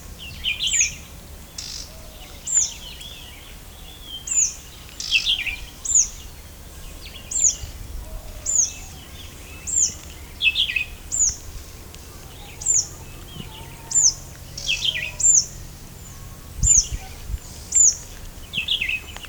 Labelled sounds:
Red-whiskered Bulbul (Pycnonotus jocosus)
- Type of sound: call
- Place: Nelapattu Bird Sanctuary (near Nelapattu), Nellore, Andhra Pradesh, India
- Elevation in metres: 30
- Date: 2018-11-11 09:24